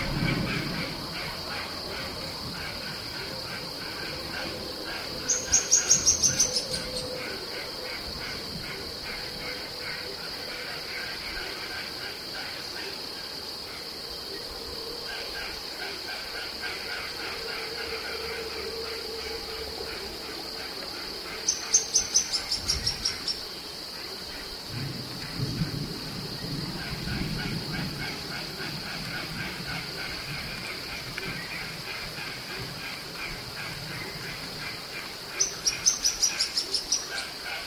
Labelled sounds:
Streaked Xenops (Xenops rutilans)
- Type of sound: song